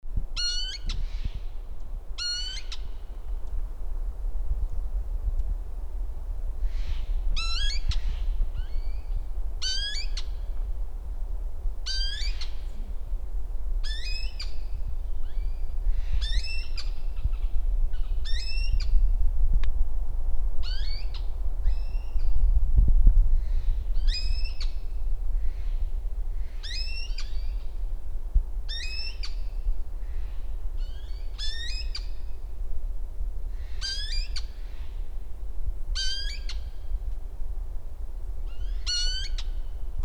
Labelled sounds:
Eared Quetzal (Euptilotis neoxenus)
- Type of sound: call
- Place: Cascada Cusarare, Creel, Chihuahua, Mexico
- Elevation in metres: 2200
- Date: 2007-10-11
- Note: two or three birds late in the day, natural calls